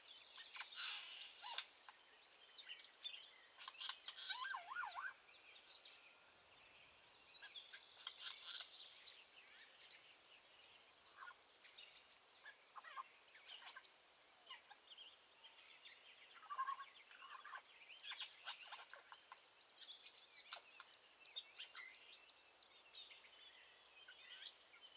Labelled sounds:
Eurasian Jay (Garrulus glandarius)